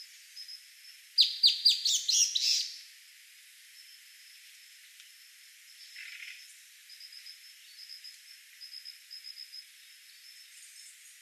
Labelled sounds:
Streak-headed Antbird (Drymophila striaticeps)
- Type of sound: song
- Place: Mindo, Pichincha, Ecuador
- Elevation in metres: 1200
- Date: 2015-04-10 10:30